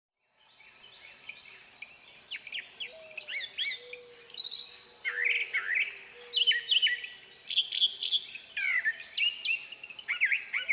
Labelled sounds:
Brown Thrasher (Toxostoma rufum)
- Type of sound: song
- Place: River Lakes Conservation Area near Viera, Brevard Co, Florida, United States
- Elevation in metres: 0
- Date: 2018-05-31 06:23